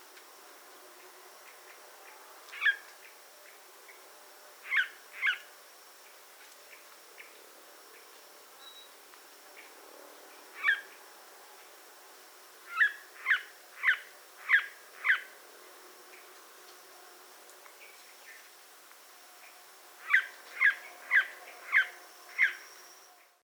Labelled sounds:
Southern White-fringed Antwren (Formicivora grisea)
- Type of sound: call